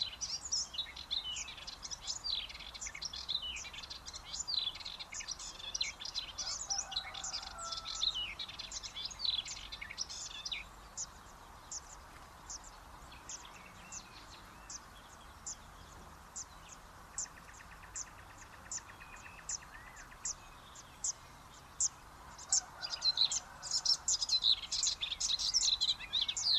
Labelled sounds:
Melodious Warbler (Hippolais polyglotta)
- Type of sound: song